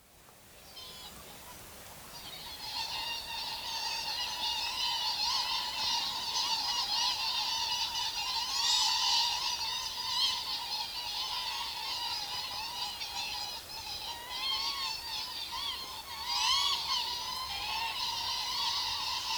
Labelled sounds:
Northern Lapwing (Vanellus vanellus)
- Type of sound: call
- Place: Birieux, La Dombes, Ain, France
- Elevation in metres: 280
- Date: 2014-08-02 08:00
- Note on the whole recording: Calls by a group including many juveniles